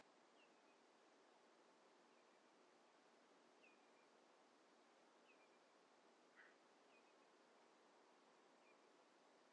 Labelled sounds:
Common Redshank (Tringa totanus)
- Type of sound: nocturnal flight call
- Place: Lokeren, Oost-Vlaanderen, Vlaanderen, Belgium
- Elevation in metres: 10
- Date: 2020-05-04 03:00